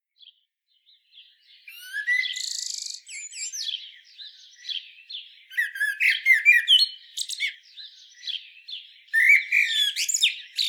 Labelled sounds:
Common Blackbird (Turdus merula)
- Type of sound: song
- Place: Neuve-Église, Bas-Rhin, Grand Est, France
- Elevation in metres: 300
- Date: 2016-05-05 05:31